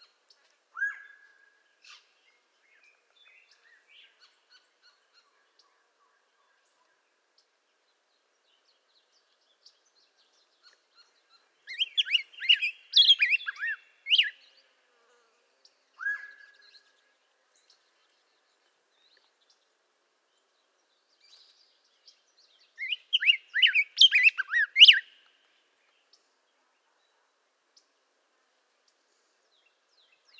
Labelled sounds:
Yellow Grosbeak (Pheucticus chrysopeplus)
- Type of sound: song